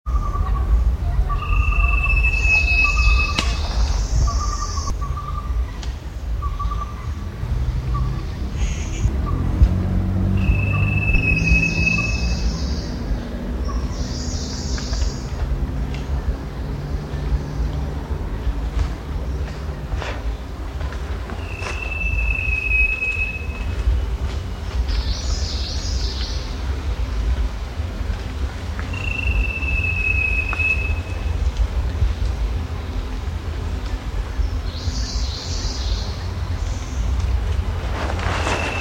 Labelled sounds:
Dark-backed Sibia (Heterophasia melanoleuca)
- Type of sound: song
- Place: Doi Inthanon, Km 37 jeep track, Thailand
- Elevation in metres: 1900
- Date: 1994-12-30 09:00
- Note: some edit, amplication and noice reduction